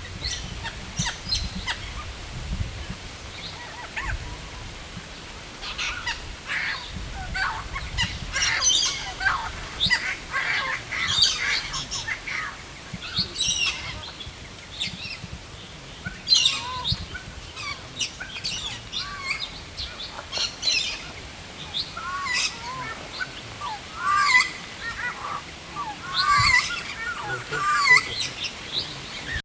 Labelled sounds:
Silver-crowned Friarbird (Philemon argenticeps)